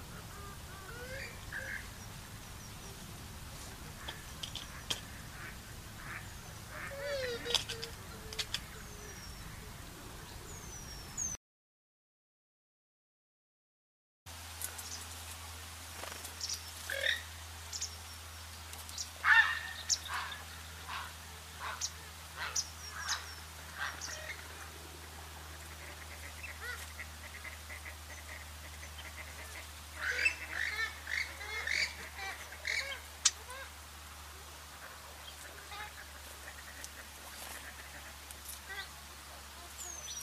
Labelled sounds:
Western Swamphen (Porphyrio porphyrio)
- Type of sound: call